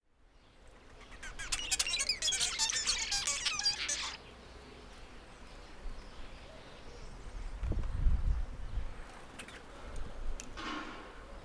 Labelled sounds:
Lesser Masked Weaver (Ploceus intermedius)
- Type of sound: song
- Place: Wabe Shabelle Hotel, Langano, Ethiopia
- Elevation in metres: 1600
- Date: 2019-04-01 11:00
- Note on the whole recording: Male singing from tree at close range. Long gap between song phrases removed